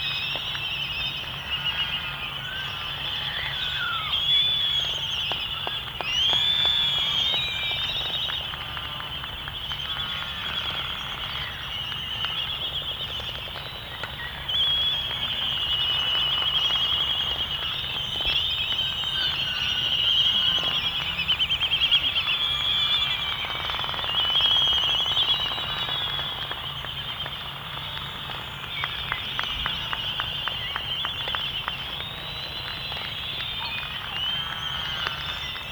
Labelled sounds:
Laysan Albatross (Phoebastria immutabilis)